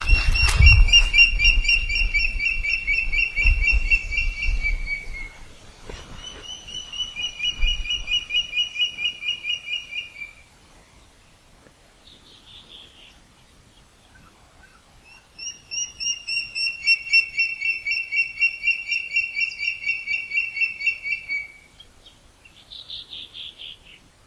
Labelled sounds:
Pale-billed Hornbill (Lophoceros pallidirostris)
- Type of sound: call
- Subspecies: neumanni
- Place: Dzalanyama Forest Reserve, Lilongwe, Central Region, Malawi
- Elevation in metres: 1200
- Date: 2012-03-03 14:00